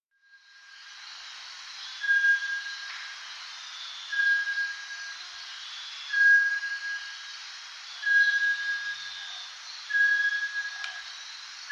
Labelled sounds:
Bartlett's Tinamou (Crypturellus bartletti)
- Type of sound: song
- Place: Pantiacolla Lodge, Madre de Dios, Peru
- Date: 2009-07-26 17:30
- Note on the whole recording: ID certainty 100%. (Archiv. tape 545 side A track 16 seq. A)